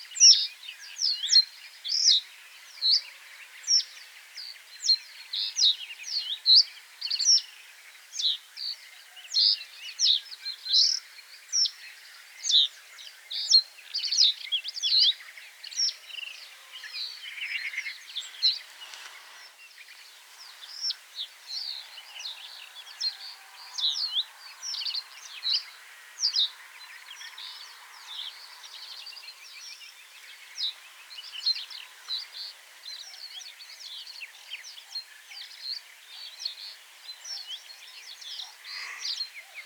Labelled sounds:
Common Reed Bunting (Emberiza schoeniclus)
- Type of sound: song